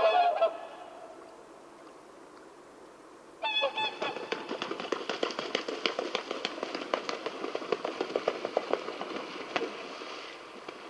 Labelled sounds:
Whooper Swan (Cygnus cygnus)